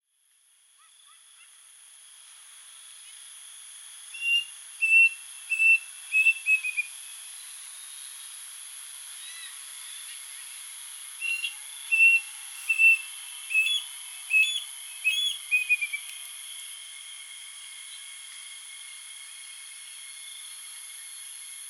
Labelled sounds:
Plaintive Cuckoo (Cacomantis merulinus)
- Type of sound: song
- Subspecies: threnodes
- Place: Little Guilin Park, Singapore
- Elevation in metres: 20
- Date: 2022-04-26 21:00